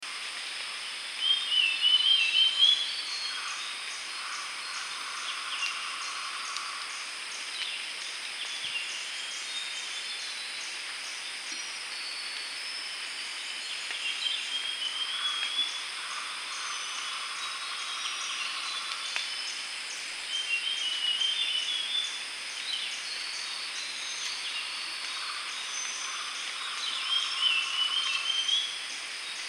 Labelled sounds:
Pale Blue Flycatcher (Cyornis unicolor)
- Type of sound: song
- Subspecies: cyanopolia
- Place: Gunung Halimun-Salak National Park, West Java, Indonesia
- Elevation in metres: 1600
- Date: 2016-07-20 08:00